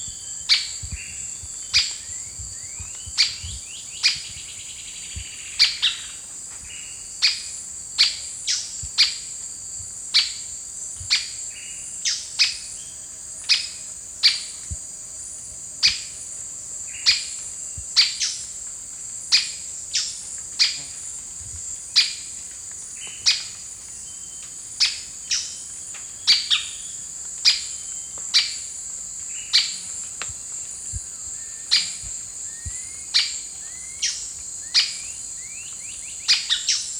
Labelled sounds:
Olive-backed Foliage-gleaner (Automolus infuscatus)
- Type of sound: call